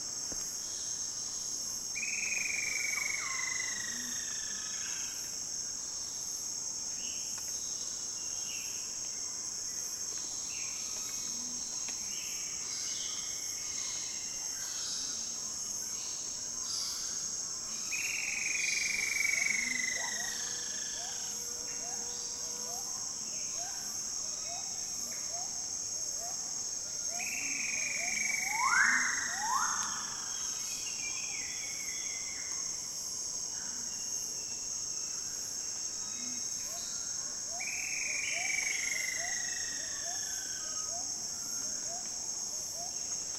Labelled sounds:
Red-breasted Paradise Kingfisher (Tanysiptera nympha)
- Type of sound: song